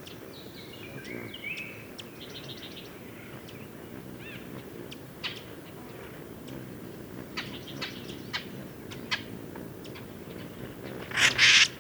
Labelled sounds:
Scott's Oriole (Icterus parisorum)